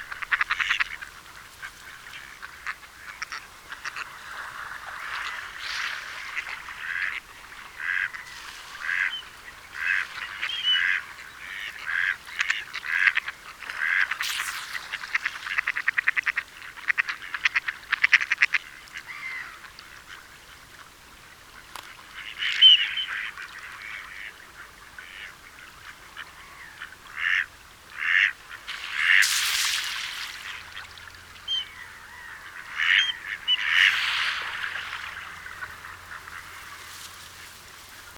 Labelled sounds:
Mallard (Anas platyrhynchos)
- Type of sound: song